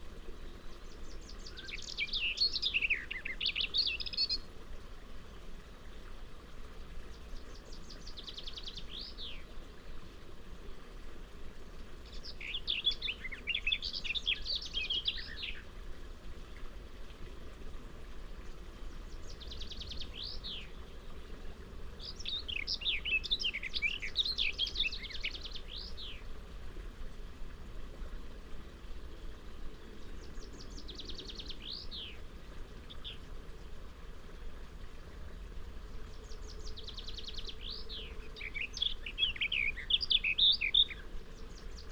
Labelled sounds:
Garden Warbler (Sylvia borin)
- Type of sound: song